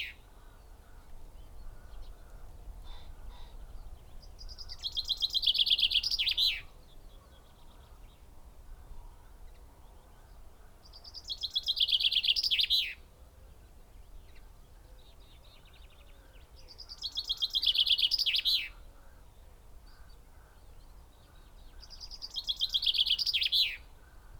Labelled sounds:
Common Chaffinch (Fringilla coelebs)